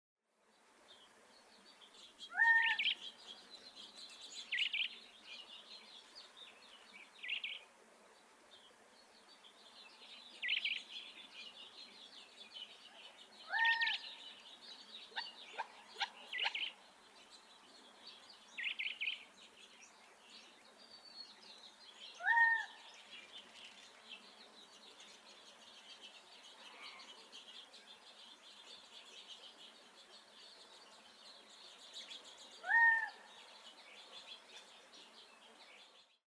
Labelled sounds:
Gambel's Quail (Callipepla gambelii)
- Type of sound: call
- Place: bird feeders on Foothills Road, Portal, Arizona, United States
- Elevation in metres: 1400
- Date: 2013-03-14 15:36
- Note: near bird feeding station, Crissal Thrasher calling also